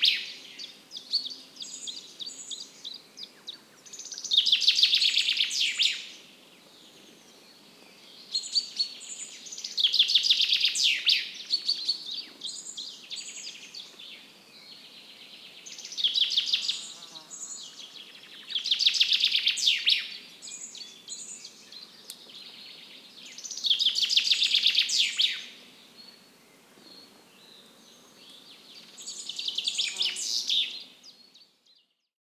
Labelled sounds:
Common Chaffinch (Fringilla coelebs)
- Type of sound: song